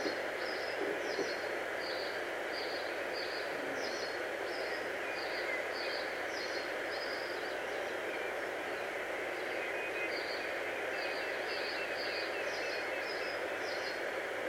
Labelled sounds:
Common Reed Bunting (Emberiza schoeniclus)
- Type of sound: song